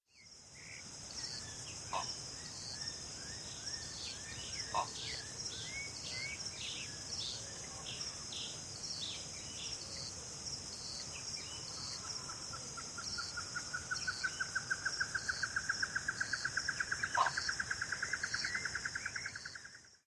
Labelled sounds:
Greater Ani (Crotophaga major)
- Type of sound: call
- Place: Eldorado, Mato Grosso do Sul state, Brazil
- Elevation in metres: 340
- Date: 2011-01-18 07:32